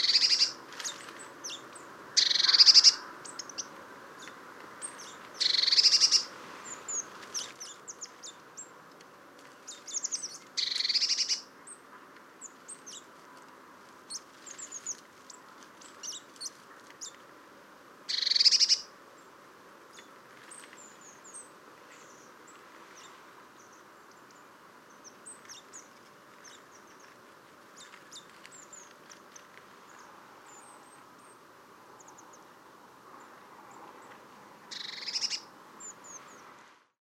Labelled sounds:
Eurasian Blue Tit (Cyanistes caeruleus)